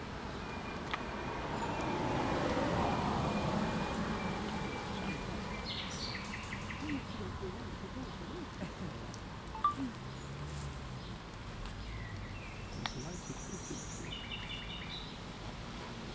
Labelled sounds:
Common Nightingale (Luscinia megarhynchos)
- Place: Stiglötsgatan (near Linköping), Linköping Municipality, Östergötlands län, Sweden
- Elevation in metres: 40
- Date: 2022-05-19 16:10